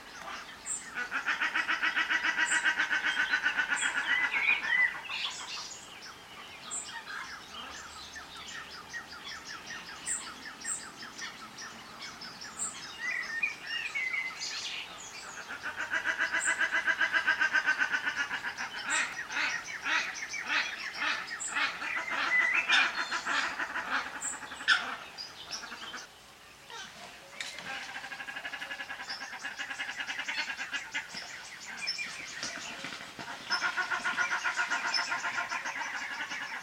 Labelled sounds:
Common Shelduck (Tadorna tadorna)
- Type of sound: call
- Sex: female, male
- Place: Saint-Jean-le-Thomas, Manche, Normandie, France
- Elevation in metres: 10
- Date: 2022-05-03 22:00